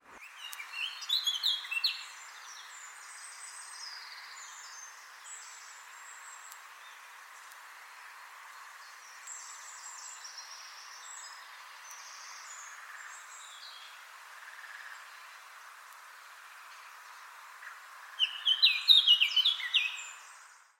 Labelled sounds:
Eurasian Blackcap (Sylvia atricapilla)
- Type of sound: song
- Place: Estuário do Âncora, Caminha, Viana do Castelo, Portugal
- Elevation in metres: 0
- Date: 2023-03-17 11:30